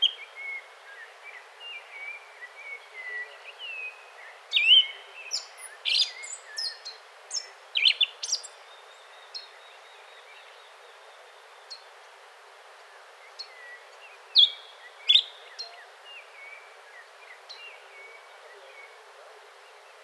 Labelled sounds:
Yellow-legged Thrush (Turdus flavipes)
- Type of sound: song